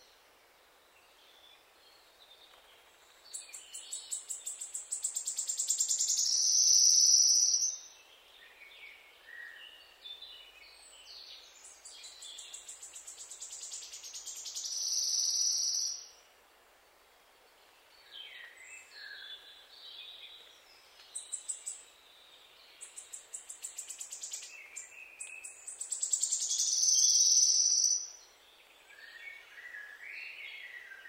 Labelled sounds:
Wood Warbler (Phylloscopus sibilatrix)
- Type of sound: song